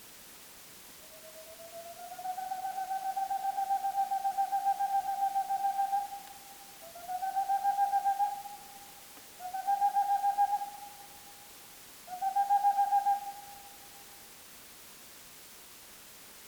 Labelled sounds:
Boreal Owl (Aegolius funereus)
- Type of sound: song
- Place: Grande-Rivière Château, Jura, Bourgogne-Franche-Comté, France
- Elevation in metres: 1100
- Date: 2021-04-09 23:00